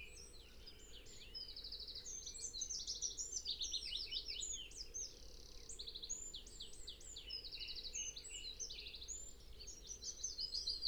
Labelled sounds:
Willow Warbler (Phylloscopus trochilus)
- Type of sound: song